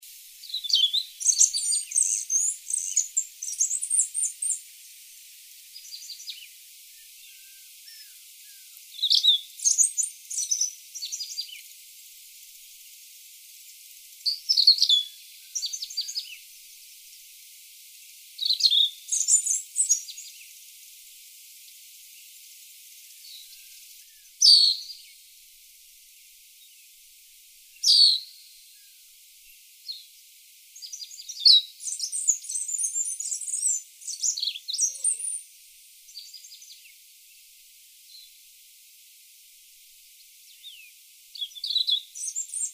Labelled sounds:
Andean Slaty Thrush (Turdus nigriceps)
- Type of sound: song
- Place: Porculla Pass, Peru
- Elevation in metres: 1800
- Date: 2011-01-07